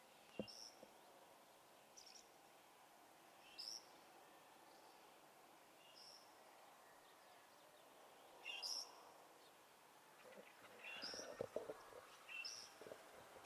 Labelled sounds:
Great Grey Shrike (Lanius excubitor)
- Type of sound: call
- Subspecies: elegans
- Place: Djerba (near سدويكش), Djerba - Ajim, Médenine, Tunisia
- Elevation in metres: 40
- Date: 2019-08-27 07:00